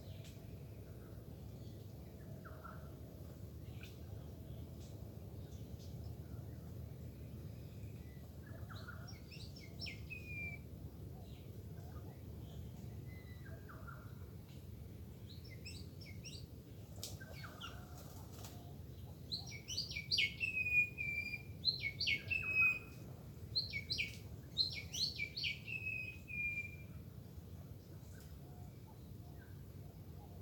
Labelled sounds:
Mangrove Robin (Peneothello pulverulenta)
- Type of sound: song